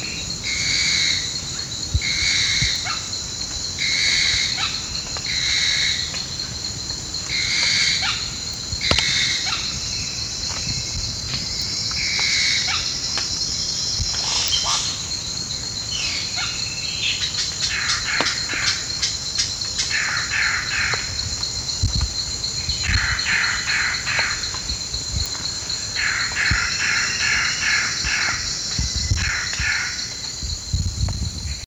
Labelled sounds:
Yellow-rumped Cacique (Cacicus cela)